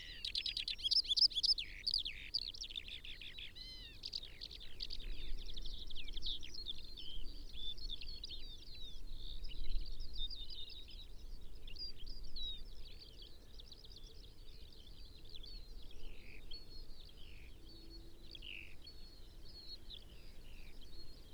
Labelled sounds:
Eurasian Skylark (Alauda arvensis)